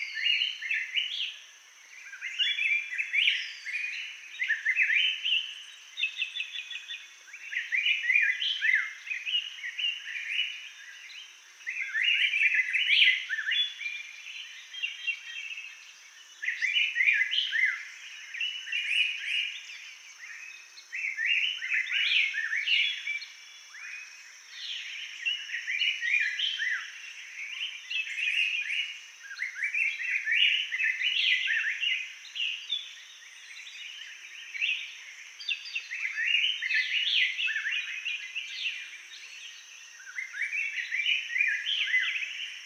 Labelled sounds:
Yellow Grosbeak (Pheucticus chrysopeplus)
- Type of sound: song